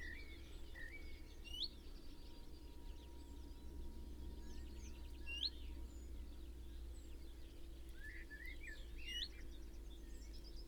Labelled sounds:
Willow Warbler (Phylloscopus trochilus)
- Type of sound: call